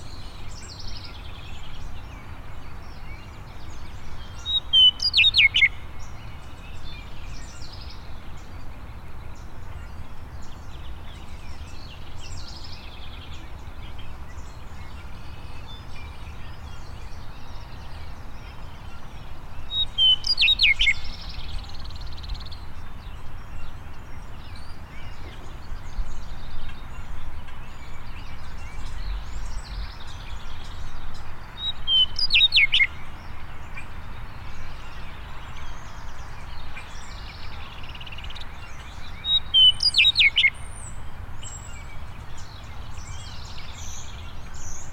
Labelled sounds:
Western Meadowlark (Sturnella neglecta)
- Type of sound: song